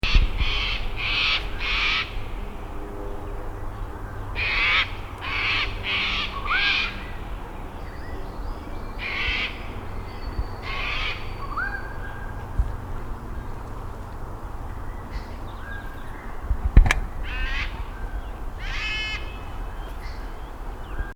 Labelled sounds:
Sulphur-crested Cockatoo (Cacatua galerita)
- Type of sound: call
- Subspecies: galerita
- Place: Garigal National Park, NSW, Australia
- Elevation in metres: 100